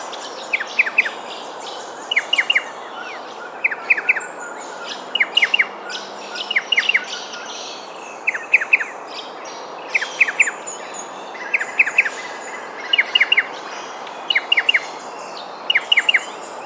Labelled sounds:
Striated Pardalote (Pardalotus striatus)
- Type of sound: song
- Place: Maroochy Wetlands, Bli Bli, Queensland, Australia
- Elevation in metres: 10
- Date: 2015-07-07 08:40